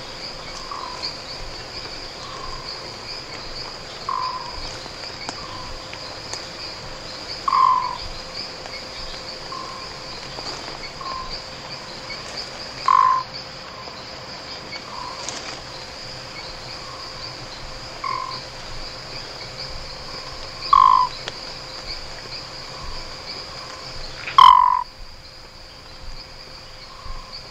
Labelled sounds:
Synapturanus mirandaribeiroi